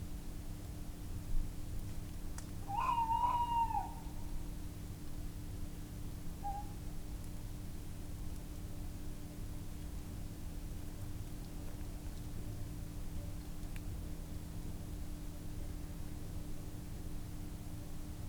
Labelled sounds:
Tawny Owl (Strix aluco)
- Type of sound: call
- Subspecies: aluco
- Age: adult
- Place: Ryedale District, (near Helperthorpe), North Yorkshire, England, United Kingdom
- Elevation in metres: 90
- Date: 2020-11-20 17:52
- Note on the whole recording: Tawny owl call ... dpa 4060s on clothes pegs clipped to bag in crook of tree to Zoom F6 ... taken from extended recording ... background noise from ... traffic ... working farm ... central heating ... rain